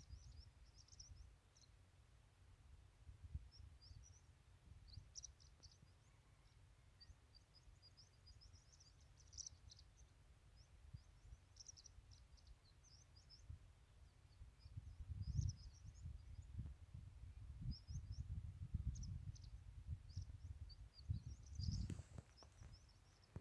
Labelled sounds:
Horned Lark (Eremophila alpestris)